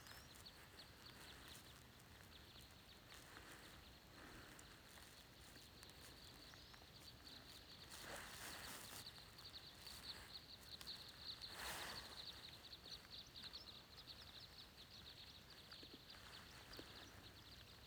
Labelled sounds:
Red Crossbill (Loxia curvirostra)
- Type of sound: flight call